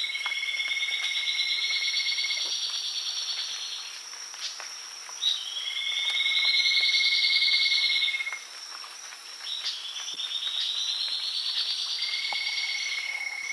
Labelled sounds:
Trilling Gnatwren (Ramphocaenus melanurus)